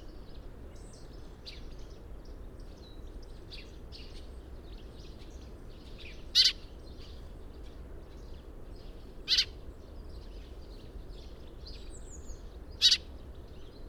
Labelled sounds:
Eurasian Tree Sparrow (Passer montanus)